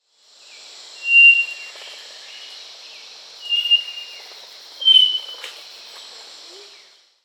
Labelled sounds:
Grey-headed Robin (Heteromyias cinereifrons)
- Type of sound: song
- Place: Mt Lewis, Atherton Tableland, Qld, Australia
- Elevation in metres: 1000
- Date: 2017-01-19 10:00